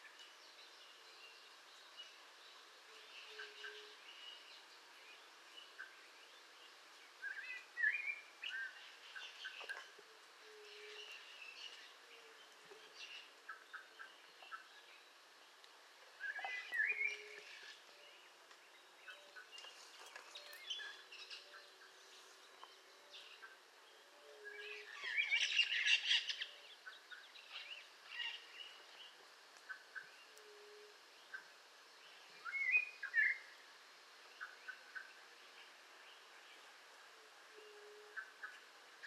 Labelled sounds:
Rufous-backed Thrush (Turdus rufopalliatus)